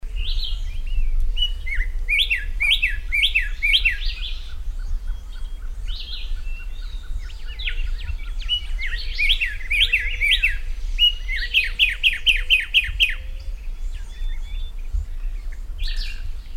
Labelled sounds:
Black-striped Sparrow (Arremonops conirostris)
- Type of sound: song
- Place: Alrededores de Puerto Ordaz, Venezuela
- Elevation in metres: 300
- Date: 2009-04-24 07:00